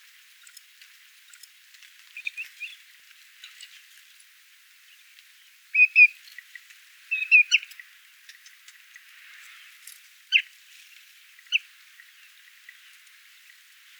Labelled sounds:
Marsh Sandpiper (Tringa stagnatilis)
- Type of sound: flight call
- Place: Castiglione della Pescaia, Provincia di Grosseto, Toscana, Italy
- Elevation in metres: 0
- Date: 2017-04-08 15:00